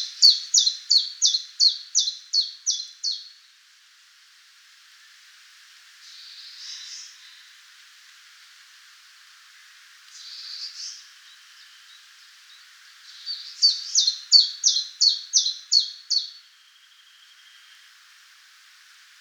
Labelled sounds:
Common Chiffchaff (Phylloscopus collybita)
- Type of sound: song